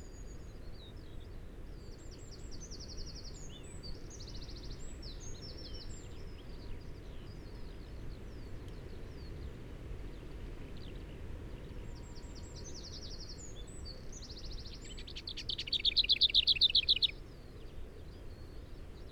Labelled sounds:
Lesser Whitethroat (Curruca curruca)
- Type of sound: song